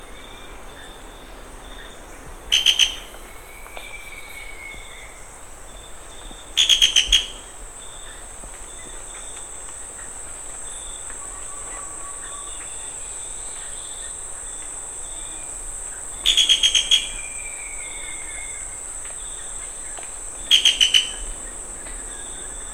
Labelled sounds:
Scale-crested Pygmy Tyrant (Lophotriccus pileatus)
- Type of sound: call
- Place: Palmichal area, Carabobo, Venezuela
- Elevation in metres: 600
- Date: 1995-06-11 09:00
- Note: ID certainty 100%. (Archiv. tape 19 side A track 26 seq. A)